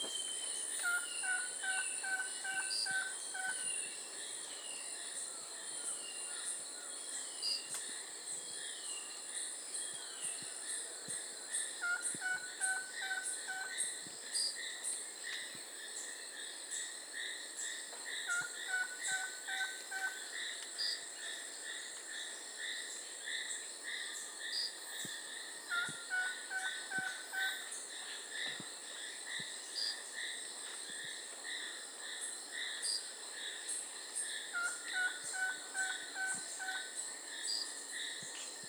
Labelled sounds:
White-shouldered Antshrike (Thamnophilus aethiops)
- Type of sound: song
- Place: Iturralde, Departamento de La Paz, Bolivia
- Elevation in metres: 360
- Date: 2017-11-10 17:00
- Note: Likely after playback. High pass 250 Hz, amplified, not shortened